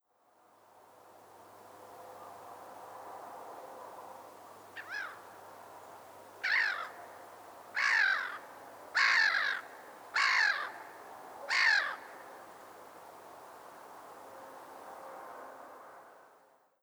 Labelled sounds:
Black-headed Gull (Chroicocephalus ridibundus)
- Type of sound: nocturnal flight call
- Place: Tartu, Tartu City, Tartu maakond, Estonia
- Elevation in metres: 70
- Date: 2020-04-14 00:00